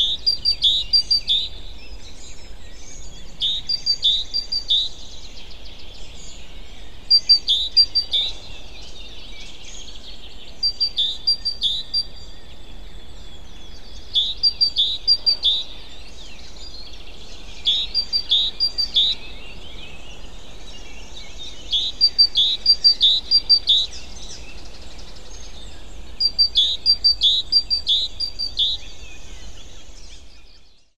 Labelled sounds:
Great Tit (Parus major)
- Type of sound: song